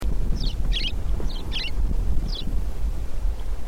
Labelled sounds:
Andean Swallow (Orochelidon andecola)
- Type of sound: flight call
- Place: La Cumbre, near La Paz, La Paz 4650 -, Bolivia
- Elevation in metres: 5000
- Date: 1994-01-03 14:00